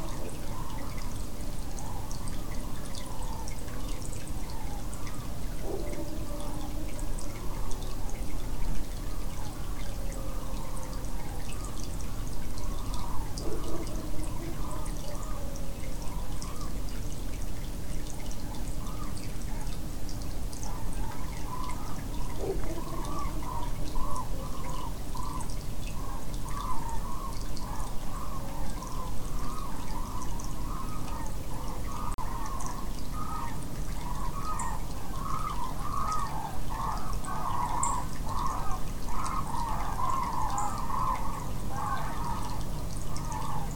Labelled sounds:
Common Crane (Grus grus)